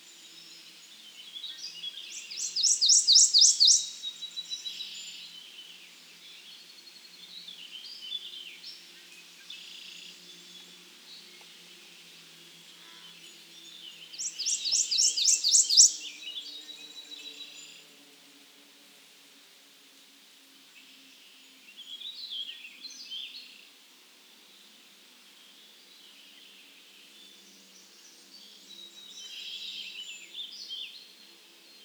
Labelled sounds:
Prothonotary Warbler (Protonotaria citrea)
- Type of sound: song